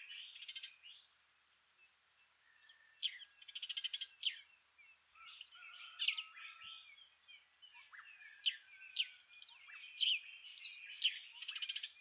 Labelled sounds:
Northern Grey-headed Sparrow (Passer griseus)
- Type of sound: call